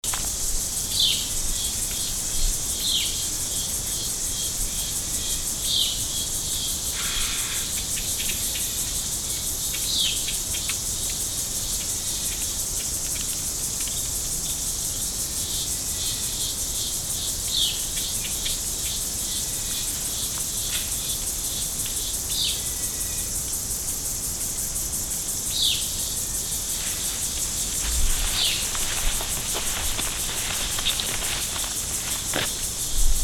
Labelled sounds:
Black-capped Foliage-gleaner (Philydor atricapillus)
- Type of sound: call
- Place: Puerto Canoas, Iguazú, Misiones, Argentina
- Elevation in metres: 220
- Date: 2005-01-24 14:30